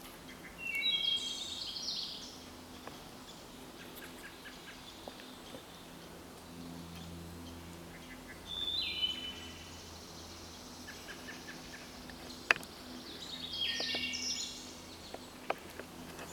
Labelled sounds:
Canada Warbler (Cardellina canadensis)
- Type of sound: song
- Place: Bedford, Middlesex County, Massachusetts, United States
- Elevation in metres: 40
- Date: 2015-06-24 12:05
- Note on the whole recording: Singing in brushy red maple swamp on the margins of a white cedar swamp